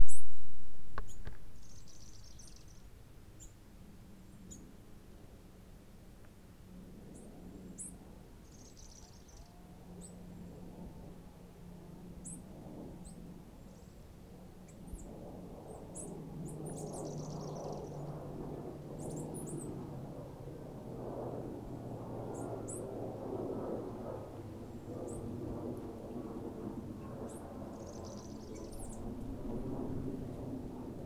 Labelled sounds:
Lacrimose Mountain Tanager (Anisognathus lacrymosus)
- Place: Bello, Antioquia, Colombia
- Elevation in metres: 3100
- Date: 2024-02-07 10:30